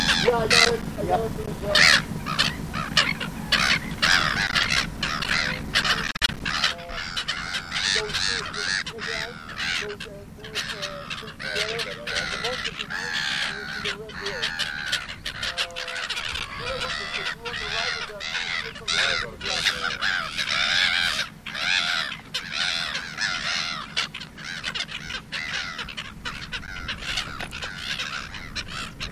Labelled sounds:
Grey-headed Gull (Chroicocephalus cirrocephalus)
- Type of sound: call
- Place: Puerto Eten, Lambayeque, Peru
- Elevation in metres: 0
- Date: 2014-05-14 09:30